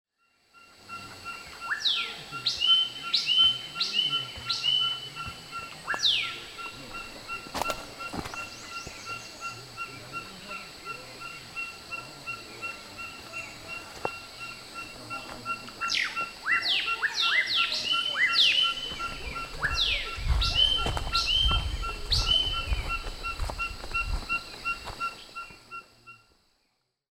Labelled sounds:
Melodious Blackbird (Dives dives)
- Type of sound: call, song
- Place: Reserva de Vida Silvestre El Armado, Olancho, Honduras
- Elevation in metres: 1900
- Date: 2013-05-09 07:30